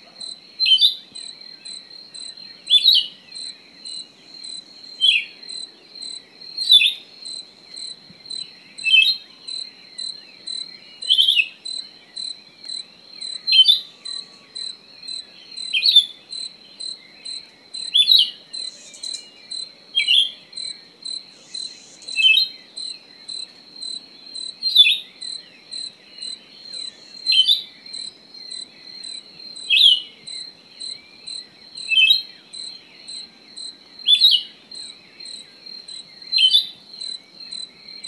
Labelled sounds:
Maranon Thrush (Turdus maranonicus)
- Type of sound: song